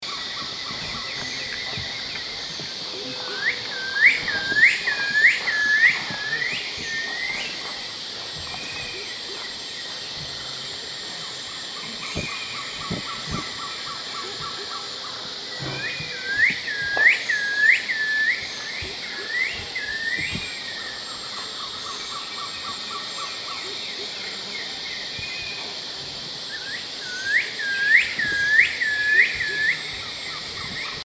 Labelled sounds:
Northern Barred Woodcreeper (Dendrocolaptes sanctithomae)
- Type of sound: song
- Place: Parque Nacional Cerro Azul Meámbar, Honduras
- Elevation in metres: 1600
- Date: 2015-04-22 05:30
- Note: Esta era la grabación XC253740, pero la eliminé debido a una edición en Adobe Audition impropia. Para esta nueva, solo usé Scientific Filter (250), grabación normalizada a -3 db